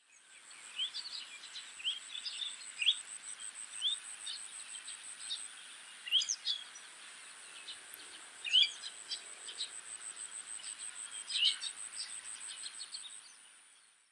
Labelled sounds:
Pacific Golden Plover (Pluvialis fulva)
- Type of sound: flight call
- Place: Ch'reav, Siem Reap, Cambodia
- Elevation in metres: 10
- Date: 2022-10-20 07:00